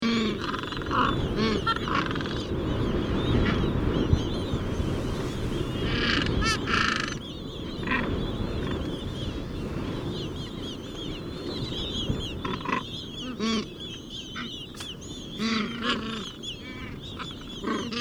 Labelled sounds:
Gentoo Penguin (Pygoscelis papua)
- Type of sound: call
- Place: Peeble Island, United Kingdom
- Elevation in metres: 40
- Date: 2013-11-25 12:00
- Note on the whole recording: gentoo penguins colony with chicks